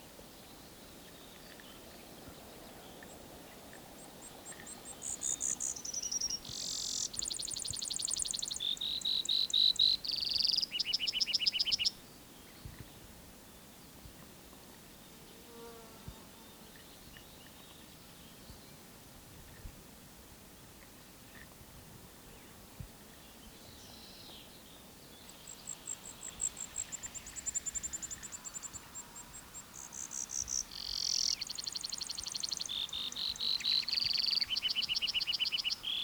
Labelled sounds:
Brewer's Sparrow (Spizella breweri)
- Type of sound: song